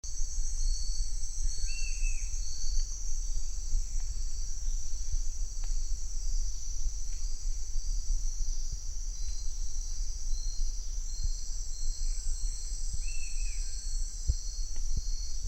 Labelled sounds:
Yellow-crowned Tyrannulet (Tyrannulus elatus)
- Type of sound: song
- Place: Manaus, Amazonas, Brazil
- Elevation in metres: 120
- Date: 2011-01-23 11:00